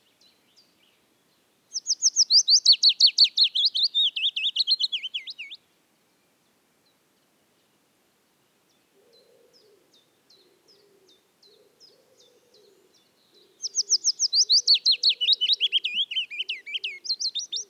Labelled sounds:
Willow Warbler (Phylloscopus trochilus)
- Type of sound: song